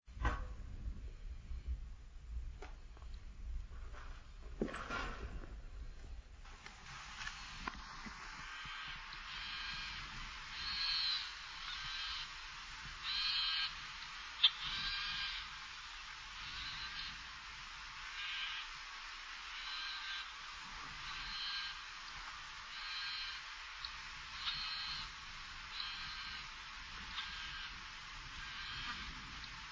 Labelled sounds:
Scarlet-headed Blackbird (Amblyramphus holosericeus)
- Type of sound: begging call, call
- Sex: female, male
- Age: juvenile
- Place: Rocha Department, Uruguay
- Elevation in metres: 10
- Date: 2007-01-23 10:00
- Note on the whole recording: Begging calls of one Scarlet-headed Blackbird chick in the blackish juvenile plumage. Also calls from two adult blackbirds. Recorded from a bridge over a channel with emergent aquatic vegetation